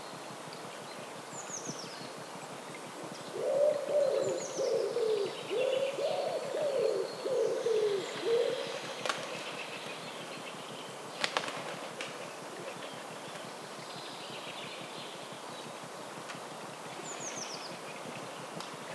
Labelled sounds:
Common Wood Pigeon (Columba palumbus)